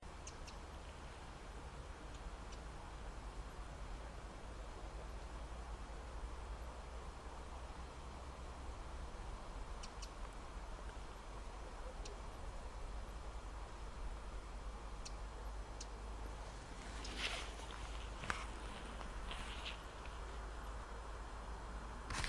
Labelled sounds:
Eurasian Wren (Troglodytes troglodytes)
- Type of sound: call
- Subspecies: troglodytes
- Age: adult
- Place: Gmina Kęty (near Kęty), Oświęcim County, Lesser Poland Voivodeship, Poland
- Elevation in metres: 280
- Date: 2022-01-06 11:20
- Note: in a grass